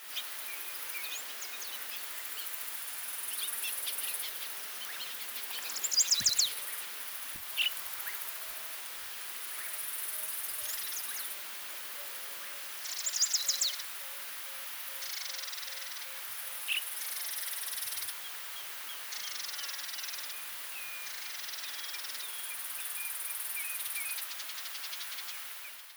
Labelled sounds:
Barka Indigobird (Vidua larvaticola)
- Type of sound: song
- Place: Kati, Koulikoro, Mali
- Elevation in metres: 550
- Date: 2018-10-28 09:45
- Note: Assumed to be this species based on current knowledge of the Indigobirds. Initial typical Vidua chattering, then rattling strophes associated with Mali Firefinch; this bird also uttered several more typical whistles matching Mali Firefinch (though not recorded; mainly as in XC235256), a male of which was present nearby. Single bird singing from top of a dead tree; all-dark plumage except for brown wing panel; bil whitish, legs pale pink-grey